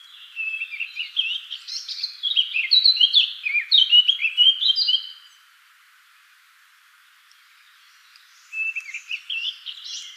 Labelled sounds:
Eurasian Blackcap (Sylvia atricapilla)
- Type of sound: song